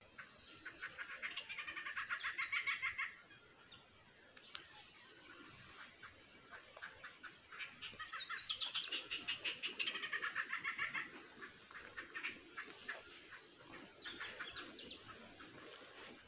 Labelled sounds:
Northern Brownbul (Phyllastrephus strepitans)
- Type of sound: call
- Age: adult
- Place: Fish Eagle point, Mkinga, Tanga, Tanzania
- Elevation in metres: 0
- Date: 2022-10-01 6:48